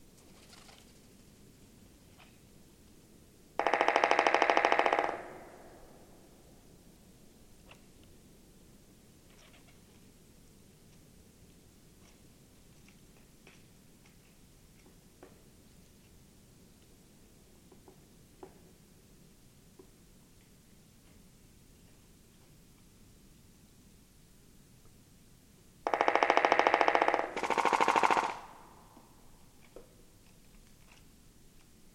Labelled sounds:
Eurasian Three-toed Woodpecker (Picoides tridactylus)